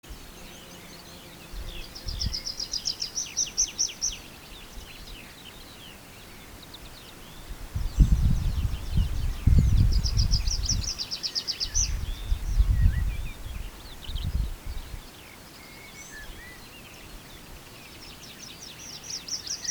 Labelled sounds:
Tree Pipit (Anthus trivialis)
- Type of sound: song
- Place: Indyrchi, Yantikovsky District, Chuvashia Republic, Russian Federation
- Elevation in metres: 160
- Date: 2022-06-25 02:30